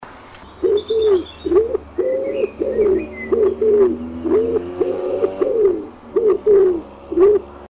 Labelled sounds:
Common Wood Pigeon (Columba palumbus)
- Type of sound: song
- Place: Champany Inn, Linlithgow, Falkirk, Scotland, United Kingdom
- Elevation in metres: 70
- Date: 2013-05-11 18:30